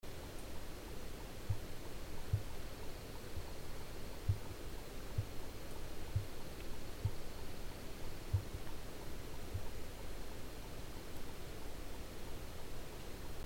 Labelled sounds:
Emu (Dromaius novaehollandiae)
- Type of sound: call, drumming
- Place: Mungo National Park, New South Wales, Australia
- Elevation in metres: 70
- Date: 2015-05-04 02:30
- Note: You will need speakers or headphones with decent bass response to hear these low frequency vocal drums. Recording amplified significantly. Frequencies above 2600kHz reduced by 6.5db